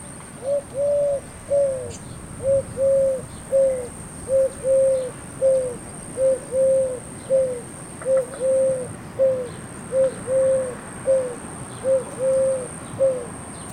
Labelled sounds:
Eurasian Collared Dove (Streptopelia decaocto)
- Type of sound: song
- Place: Salalah, Dhofar Governorate, Oman
- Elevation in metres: 0
- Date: 2023-10-29 08:00
- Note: Arabian Sea in background.+6dB